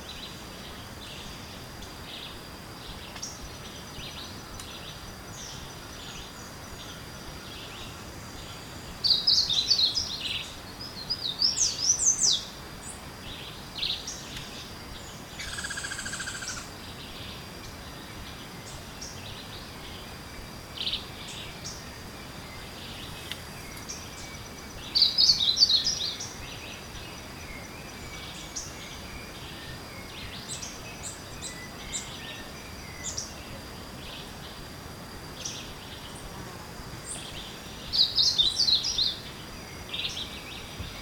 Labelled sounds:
Blackish-blue Seedeater (Amaurospiza moesta)
- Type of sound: song